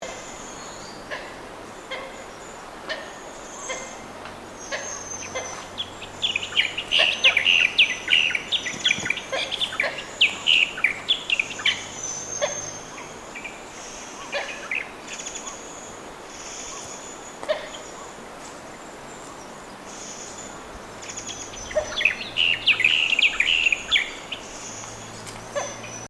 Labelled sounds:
Rufous-necked Hornbill (Aceros nipalensis)
- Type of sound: song
- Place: Bompu, Arunachal Pradesh, India
- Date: 2009-02-16
- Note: Male calling from tree across valley